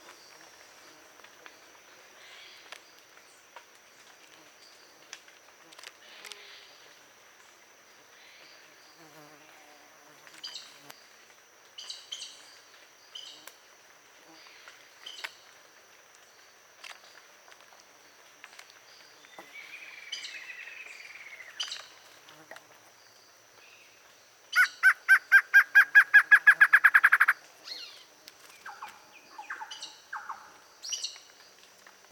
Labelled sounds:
Sooretama Slaty Antshrike (Thamnophilus ambiguus)
- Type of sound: song